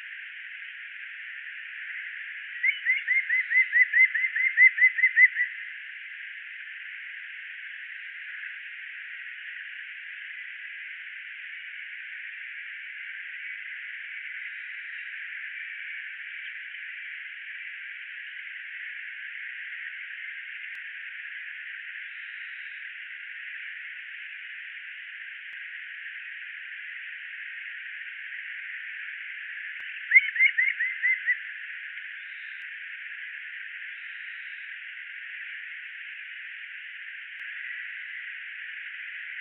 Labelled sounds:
Iberian Green Woodpecker (Picus sharpei)
- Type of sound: call